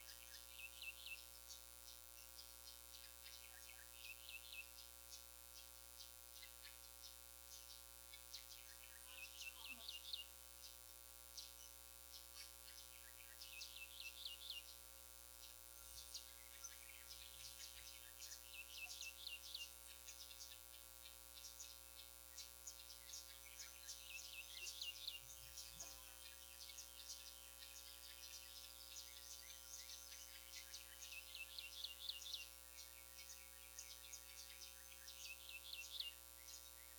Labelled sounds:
African Yellow Warbler (Iduna natalensis)
- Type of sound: song